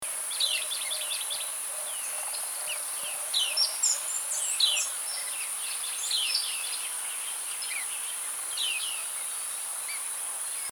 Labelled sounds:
Broad-ringed White-eye (Zosterops eurycricotus)
- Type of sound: call
- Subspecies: eurycricotus
- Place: Arusha National Park, road above Fig Tree, Arusha Region, Tanzania
- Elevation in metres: 2000
- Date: 2017-11-10 07:24
- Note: A probable split